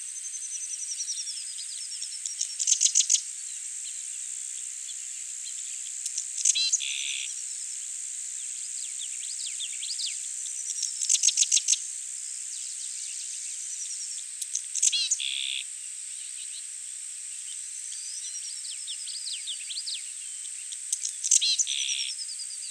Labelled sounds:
Grass Wren (Cistothorus platensis)
- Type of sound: song
- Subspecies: tinnulus
- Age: adult
- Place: Tláhuac (near Ciudad de México), Ciudad de México, Mexico
- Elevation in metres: 2200
- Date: 2020-07-14 07:30